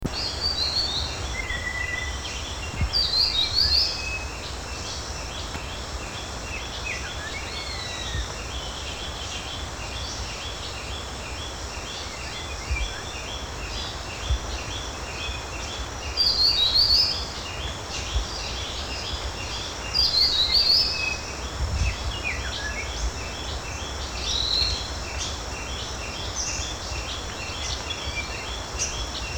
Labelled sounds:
Grey-headed Canary-flycatcher (Culicicapa ceylonensis)
- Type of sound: song
- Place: Borneo Rainforest Lodge, Danum Valley, Sabah, Borneo, Malaysia
- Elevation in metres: 150
- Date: 1996-12-24 08:30